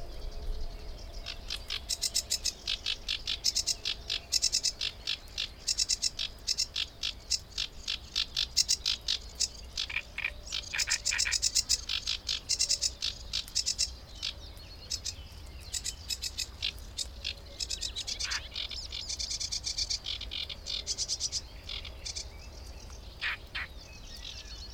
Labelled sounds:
Sedge Warbler (Acrocephalus schoenobaenus)
- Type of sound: song